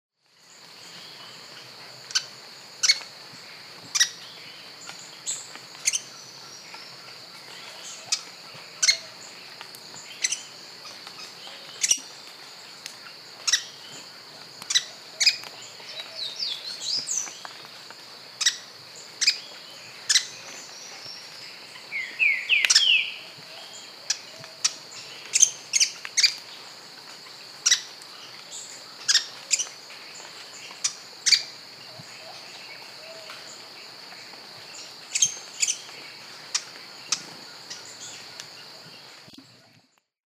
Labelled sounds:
Oustalet's Tyrannulet (Phylloscartes oustaleti)
- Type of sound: call, song
- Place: Paraibuna, São Paulo, Brazil
- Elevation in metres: 800
- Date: 2013-06-09 08:30